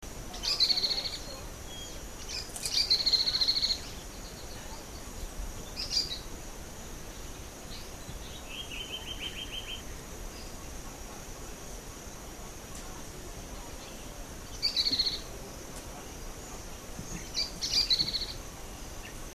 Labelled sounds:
African Paradise Flycatcher (Terpsiphone viridis)
- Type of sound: song
- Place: Kakamega Forest Reserve, Kenya
- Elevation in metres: 1600
- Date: 2012-04-07
- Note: Inside rainforest